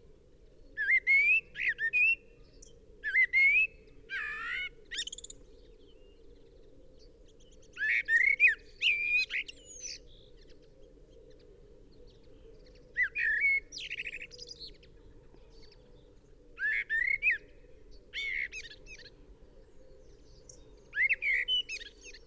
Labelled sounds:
Common Blackbird (Turdus merula)
- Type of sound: song